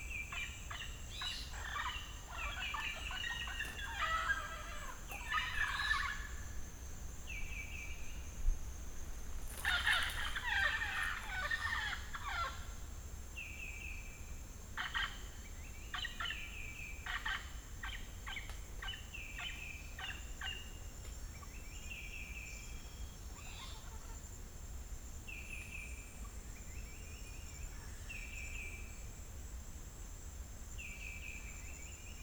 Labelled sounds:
Southern Mealy Amazon (Amazona farinosa)
- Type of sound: song